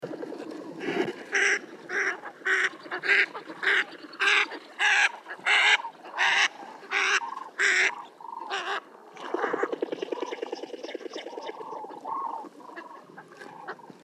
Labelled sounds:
Northern Shoveler (Spatula clypeata)
- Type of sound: call
- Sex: female, male
- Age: adult
- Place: Whitewater Draw WA, near McNeal, Cochise Co, Arizona, United States
- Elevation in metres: 1200
- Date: 2020-03-22 17:36
- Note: female taking off and calling, another bird taking off afterwards (male based on Pieplow book)